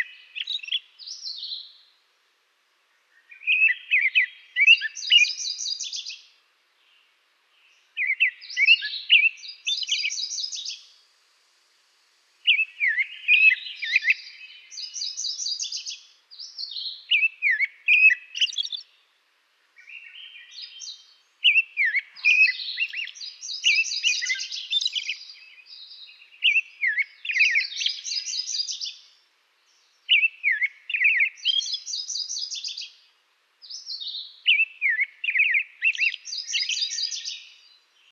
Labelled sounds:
American Robin (Turdus migratorius)
- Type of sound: song